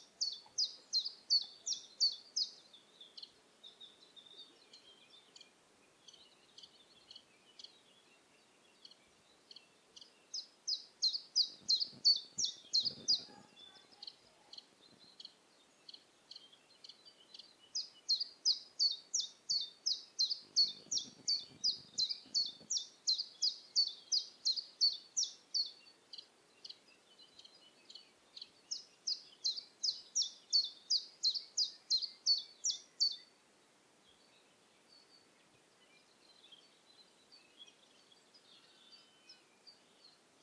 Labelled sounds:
Common Chiffchaff (Phylloscopus collybita)
- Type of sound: song